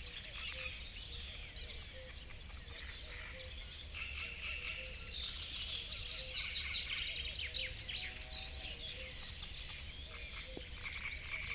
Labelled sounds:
Marsh Frog (Pelophylax ridibundus)
- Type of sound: advertisement call